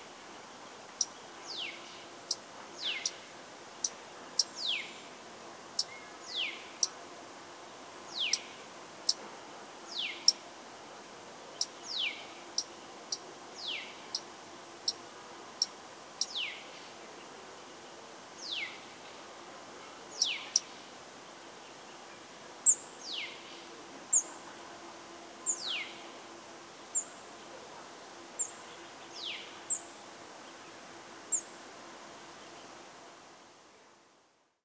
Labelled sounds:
Fire-breasted Flowerpecker (Dicaeum ignipectus)
- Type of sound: call